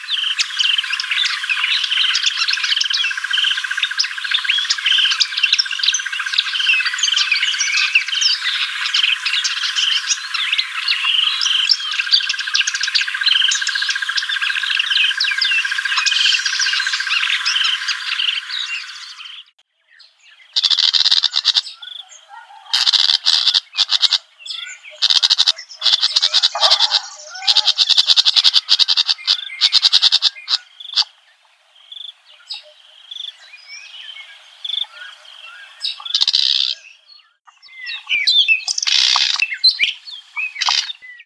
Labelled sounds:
Marsh Warbler (Acrocephalus palustris)
- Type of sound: alarm call, song
- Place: Klerksdorp, Southern DC, North West, South Africa
- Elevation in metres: 1500
- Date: 2018-01-11 05:30
- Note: Three different clips - bird warbling softly from dense shrub, then rattling call which could be alarm call, then harsher call which probably also is a different form of alarm